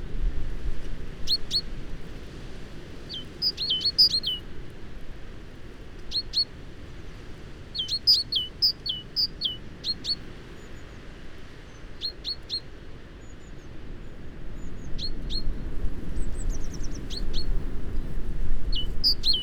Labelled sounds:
Great Tit (Parus major)
- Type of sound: song